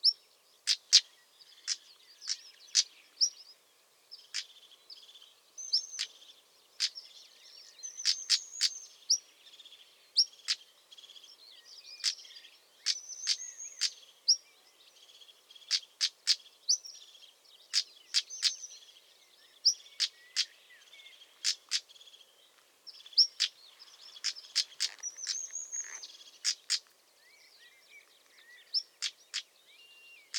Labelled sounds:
European Stonechat (Saxicola rubicola)
- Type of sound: call